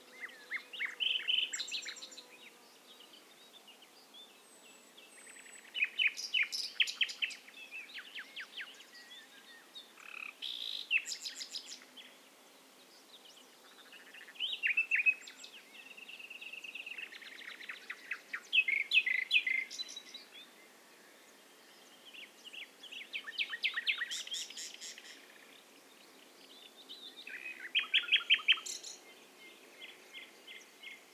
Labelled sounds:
Common Nightingale (Luscinia megarhynchos)
- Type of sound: song